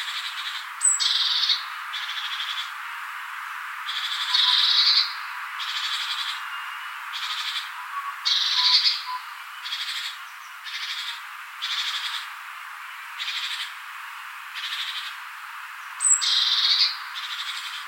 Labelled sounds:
Great Tit (Parus major)
- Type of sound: alarm call